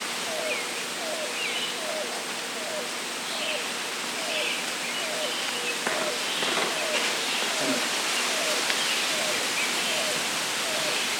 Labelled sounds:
Yellow-billed Cuckoo (Coccyzus americanus)
- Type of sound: song
- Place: West Mount Vernon, Kennebec County, Maine, United States
- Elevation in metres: 110
- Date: 2020-08-01 09:52
- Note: Recorded in a rural yard. Equipment: Sony PCM-M10 and a Sennheiser ME67. Edits: trimmed and normalized to -3 dB